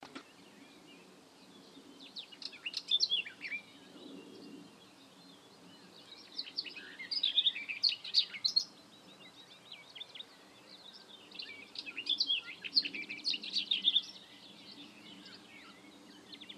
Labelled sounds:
Barred Warbler (Curruca nisoria)
- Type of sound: song
- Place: Grmez, Ljubljansko barje, Ljubljana, Slovenia
- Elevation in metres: 280
- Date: 2015-05-25 11:00